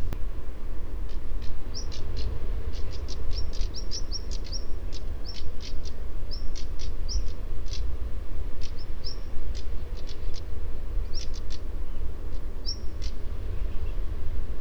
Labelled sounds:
European Stonechat (Saxicola rubicola)
- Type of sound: subsong
- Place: Inishbofin, Galway, Ireland
- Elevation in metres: 10
- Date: 2022-10-08 07:00
- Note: Caught on recorder